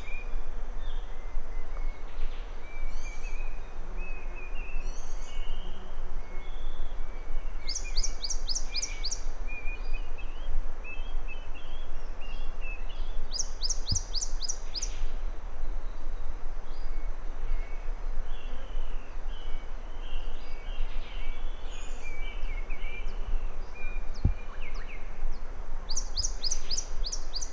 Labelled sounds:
Mistletoebird (Dicaeum hirundinaceum)
- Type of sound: song